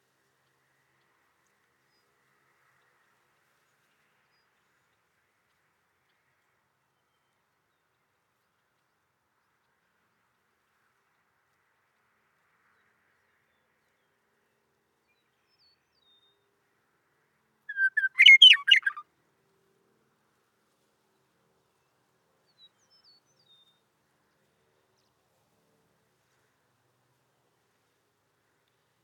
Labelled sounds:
Western Meadowlark (Sturnella neglecta)
- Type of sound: song